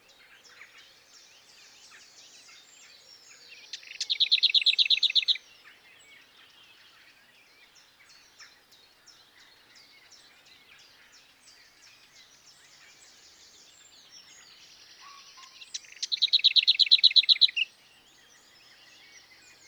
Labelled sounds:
Lesser Whitethroat (Curruca curruca)
- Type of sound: song